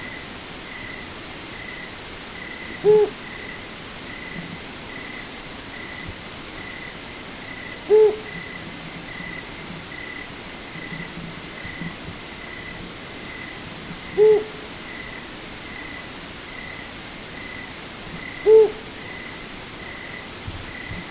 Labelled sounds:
Flammulated Owl (Psiloscops flammeolus)
- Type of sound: call